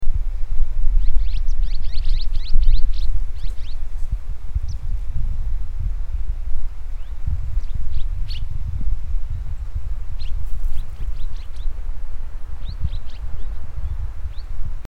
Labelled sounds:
Southern Rough-winged Swallow (Stelgidopteryx ruficollis)
- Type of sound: call, song, song and calls of perched birds
- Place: Finca Costa Rica, Amalfi, Antioquia, Colombia
- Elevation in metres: 1800
- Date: 2008-02-07 16:10